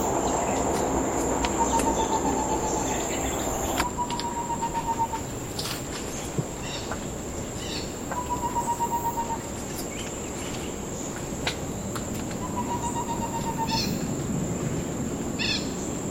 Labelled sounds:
Chestnut-winged Babbler (Cyanoderma erythropterum)
- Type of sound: song